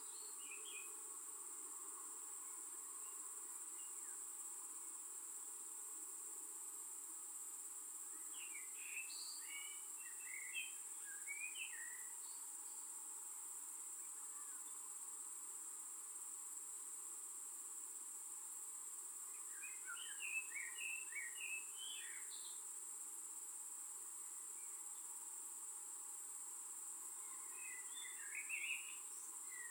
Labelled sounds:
Common Blackbird (Turdus merula)
- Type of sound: song